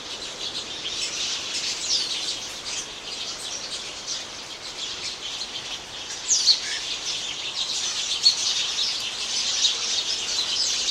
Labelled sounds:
House Sparrow (Passer domesticus)
- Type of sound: call